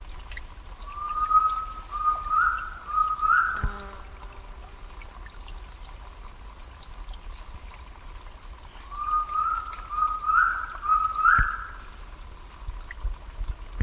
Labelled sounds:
Hill Partridge (Arborophila torqueola)
- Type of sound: song
- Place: Eaglenest Wildlife Sanctuary, Arunachal Pradesh, India
- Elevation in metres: 2500
- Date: 2010-12-07